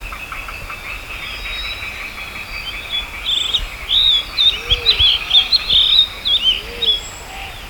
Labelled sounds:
Turquoise Flycatcher (Eumyias panayensis)
- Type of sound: song
- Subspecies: septentrionalis
- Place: North Taliabu, Kepulauan Sula, North Maluku, Indonesia
- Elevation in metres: 800
- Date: 2013-12-06 14:00